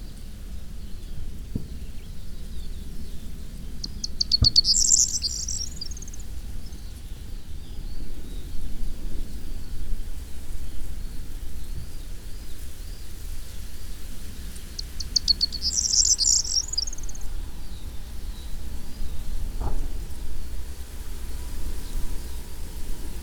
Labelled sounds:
Corn Bunting (Emberiza calandra)
- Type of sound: song